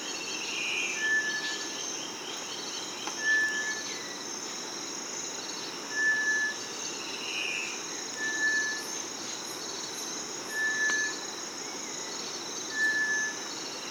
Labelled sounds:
Cinereous Tinamou (Crypturellus cinereus)
- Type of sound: song